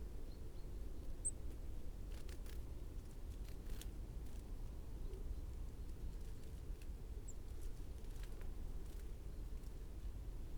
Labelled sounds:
Eurasian Blue Tit (Cyanistes caeruleus)
- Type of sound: call